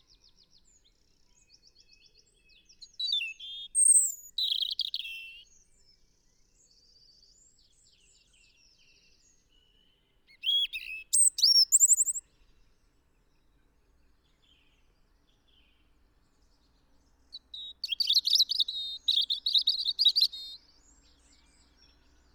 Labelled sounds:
European Robin (Erithacus rubecula)
- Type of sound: song